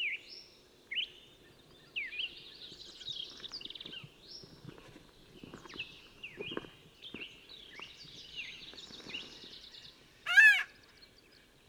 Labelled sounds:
Acorn Woodpecker (Melanerpes formicivorus)